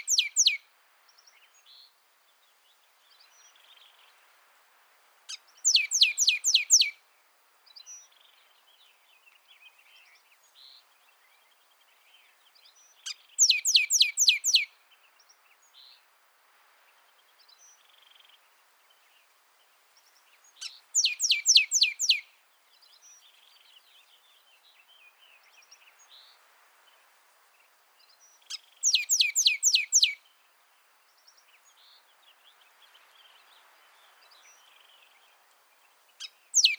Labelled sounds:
Canyon Towhee (Melozone fusca)
- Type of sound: song